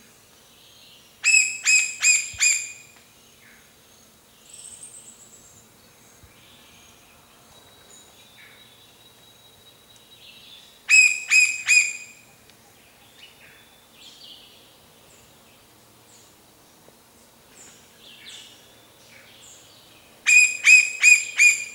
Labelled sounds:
Ochre-backed Woodpecker (Celeus ochraceus)
- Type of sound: song